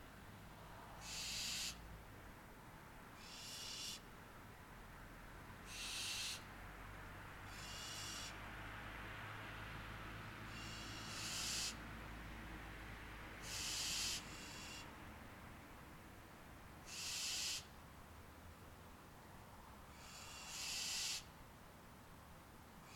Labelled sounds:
Western Barn Owl (Tyto alba)